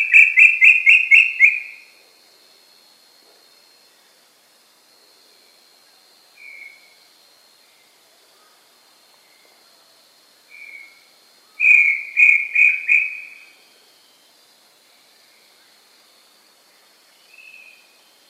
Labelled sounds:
Brown Tinamou (Crypturellus obsoletus)
- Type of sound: song